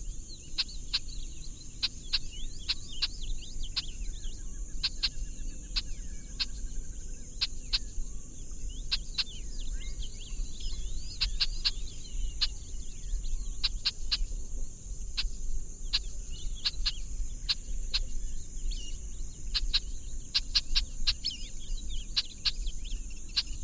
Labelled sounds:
Red-winged Blackbird (Agelaius phoeniceus)
- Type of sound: call